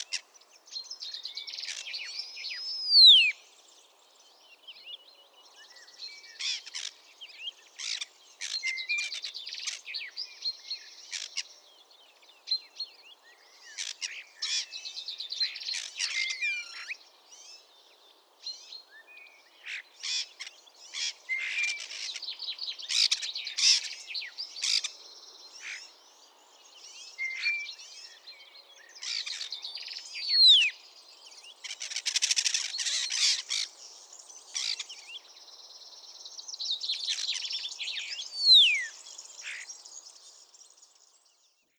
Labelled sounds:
Common Starling (Sturnus vulgaris)
- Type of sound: song